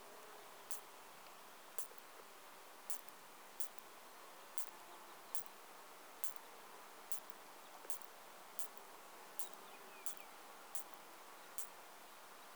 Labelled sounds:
Curve-tailed Plump Bush-cricket (Isophya camptoxypha)
- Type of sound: calling song
- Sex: male
- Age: adult
- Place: Mt Cindrel, clearing, 2013-07-11 loc.1, Romania
- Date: 2013-07-11 09:51